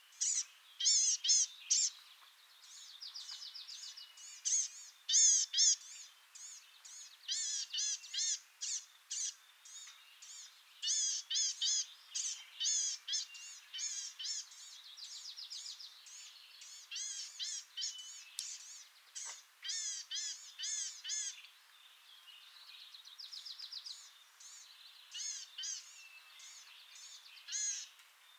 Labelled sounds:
Blue-grey Gnatcatcher (Polioptila caerulea)